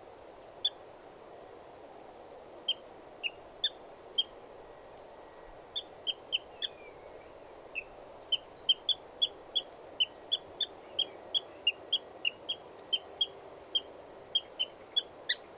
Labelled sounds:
Water Rail (Rallus aquaticus)
- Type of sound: call